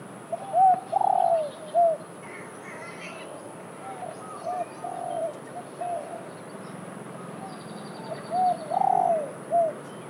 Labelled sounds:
Spotted Dove (Spilopelia chinensis)
- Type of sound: song
- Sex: male
- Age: adult
- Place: Kota Kinabalu District (near Kota Kinabalu), Bahagian Pantai Barat, Sabah, Malaysia
- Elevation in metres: 0
- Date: 2023-02-06 17:10